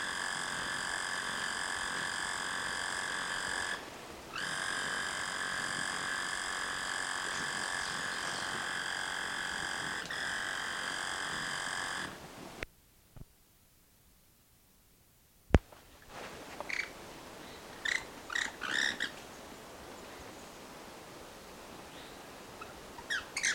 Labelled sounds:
Black-throated Tody-Tyrant (Hemitriccus granadensis)
- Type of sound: song